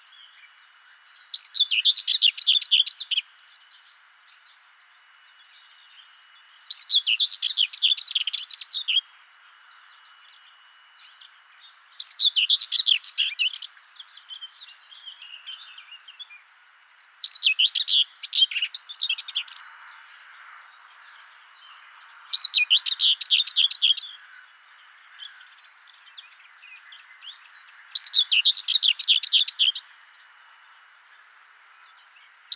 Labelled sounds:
Common Whitethroat (Curruca communis)
- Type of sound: song
- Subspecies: communis
- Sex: male
- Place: Mainz-Bingen (near Ingelheim am Rhein), Rheinland-Pfalz, Germany
- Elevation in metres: 100
- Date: 2017-06-06 07:00